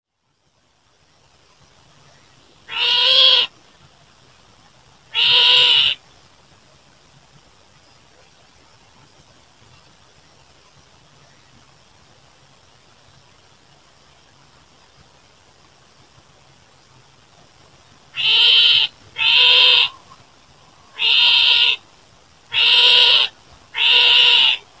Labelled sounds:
Great Grey Shrike (Lanius excubitor)
- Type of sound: call
- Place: Markov kamak, Strelcha, Pazardzhik Province, Bulgaria
- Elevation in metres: 600
- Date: 2015-12-07 16:56